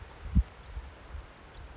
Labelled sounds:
Red Crossbill (Loxia curvirostra)
- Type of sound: flight call
- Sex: male
- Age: adult
- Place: Pier Rd End (near Vidlin), Shetland Islands, Scotland, United Kingdom
- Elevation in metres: 20
- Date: 2023-08-25 10:00
- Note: Soft flight calls from three males - not very distant but calling quietly; most probably a 'simple' form of the N4 call, though after the findings of Martin et al. 2023 it is more difficult to feel confident about call types